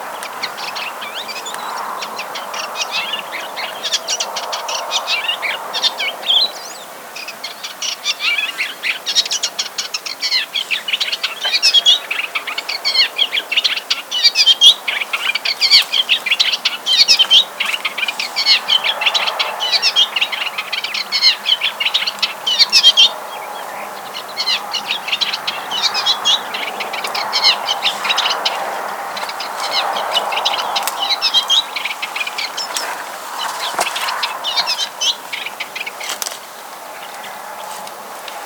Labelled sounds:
Eastern Olivaceous Warbler (Iduna pallida)
- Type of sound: song
- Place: HaArava Region, Be'er Sheva, South District, Israel
- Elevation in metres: 220
- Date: 2016-04-11 10:43